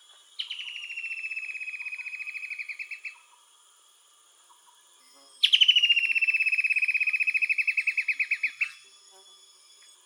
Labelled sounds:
Straight-billed Woodcreeper (Dendroplex picus)
- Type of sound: vesper song
- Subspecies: peruvianus
- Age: adult
- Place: Área Protegida y Reserva Natural Aquicuana, near Riberalta, Bolivia
- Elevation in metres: 140
- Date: 2023-10-19 18:25
- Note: interval shortened at 0:05, better